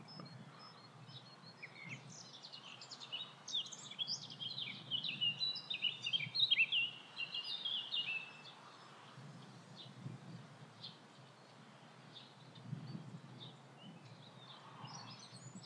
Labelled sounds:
Eurasian Blackcap (Sylvia atricapilla)
- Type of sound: song